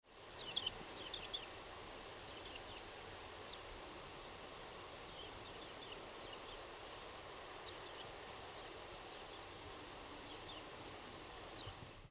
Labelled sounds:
Buff-bellied Pipit (Anthus rubescens)
- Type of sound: flight call
- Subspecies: japonicus
- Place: Trevozhnaya, Golden Ridge, Anadyrsky District, Chukotka Autonomous Okrug, Russian Federation
- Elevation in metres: 190
- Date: 2017-06-14 10:00
- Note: On breeding location in short tundra vegetation above the grass zone